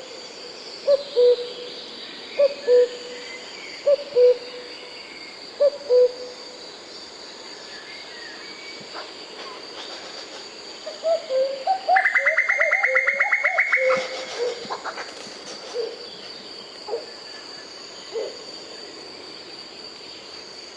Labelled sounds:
Common Cuckoo (Cuculus canorus)
- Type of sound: song